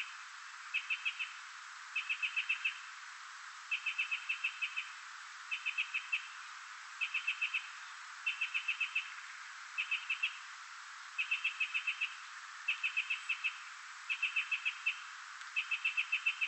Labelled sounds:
Red Crossbill (Loxia curvirostra)
- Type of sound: call